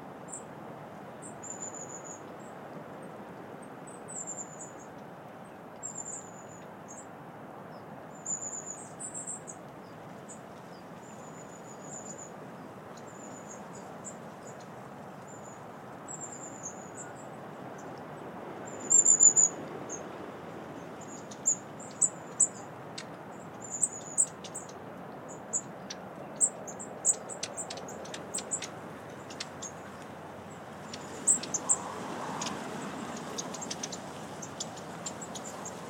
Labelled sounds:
Long-tailed Tit (Aegithalos caudatus)
- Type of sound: call